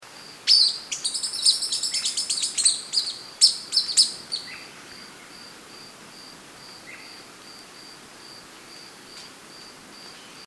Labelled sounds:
Restinga Tyrannulet (Phylloscartes kronei)
- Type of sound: song
- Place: Ilha Comprida, southern part, São Paulo, Brazil
- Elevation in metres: 15
- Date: 2013-07-10 09:21
- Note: Aggressive response to playback from a pair